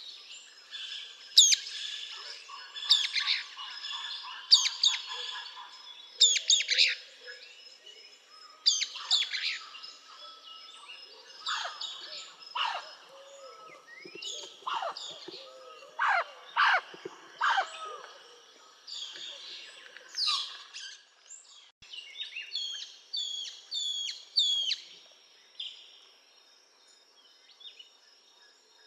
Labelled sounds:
Social Flycatcher (Myiozetetes similis)